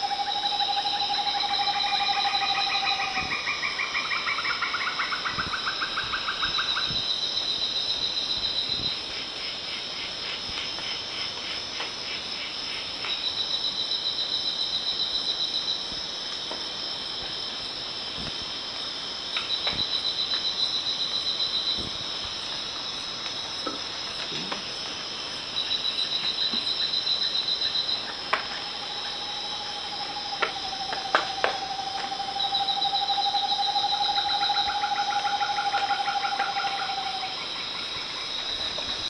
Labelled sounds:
Black-capped Screech Owl (Megascops atricapilla)
- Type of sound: song